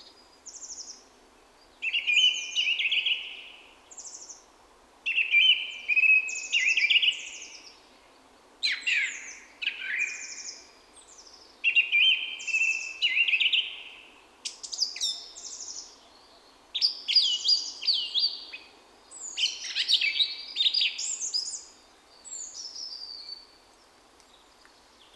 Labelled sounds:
Song Thrush (Turdus philomelos)
- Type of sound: song